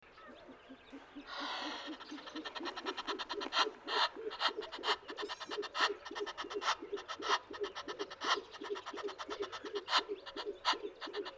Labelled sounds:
Egyptian Goose (Alopochen aegyptiaca)
- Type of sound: call
- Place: Simbo Resort, Lake Langano, Ethiopia
- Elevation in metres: 1600
- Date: 2014-12-28 17:20
- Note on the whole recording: calls from the same pair as in XC277066, with the second bird of the pair starting to call around 1:13, as I approached closer